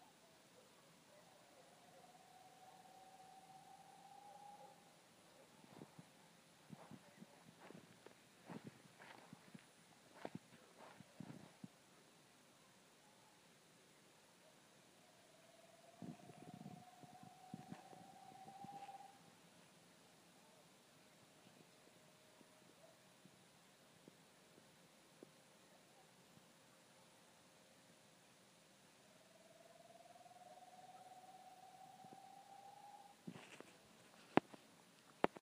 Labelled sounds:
Undulated Antpitta (Grallaria squamigera)
- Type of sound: song